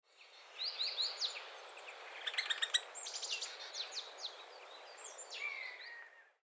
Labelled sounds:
Lesser Spotted Woodpecker (Dryobates minor)
- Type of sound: call
- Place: Gmina Wielbark (near Wyżegi), szczycieński, warmińsko-mazurskie, Poland
- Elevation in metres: 130
- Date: 2015-03-26 12:00